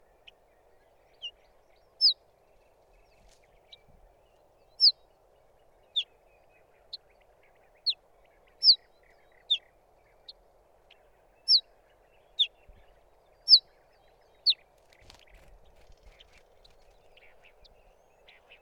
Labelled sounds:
Ortolan Bunting (Emberiza hortulana)
- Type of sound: call, song
- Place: Zyryan District, East Kazakhstan Region, Kazakhstan
- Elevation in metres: 460
- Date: 2014-06-02 17:30
- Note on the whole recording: Male hopping and flying around - later singing